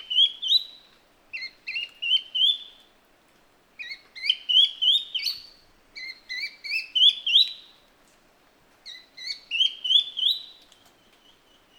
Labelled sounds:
Grey-throated Leaftosser (Sclerurus albigularis)